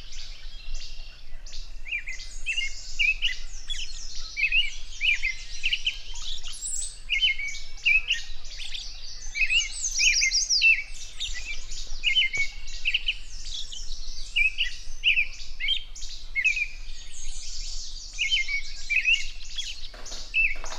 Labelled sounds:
Yellow-bellied Sapsucker (Sphyrapicus varius)